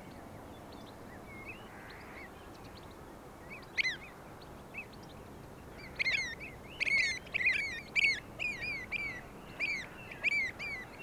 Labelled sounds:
Pied Avocet (Recurvirostra avosetta)
- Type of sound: call